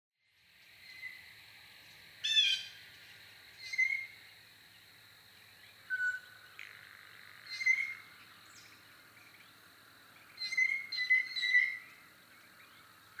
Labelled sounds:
Blue Jay (Cyanocitta cristata)
- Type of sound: call, flight call
- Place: Oak Hammock Trail, Merritt Island NWR, Brevard County, Florida, United States
- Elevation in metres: 0
- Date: 2014-02-11 08:38
- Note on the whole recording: over a dozen Blue Jays stopped at and some called from the top of an oak tree in hammock, most flew off at end of recording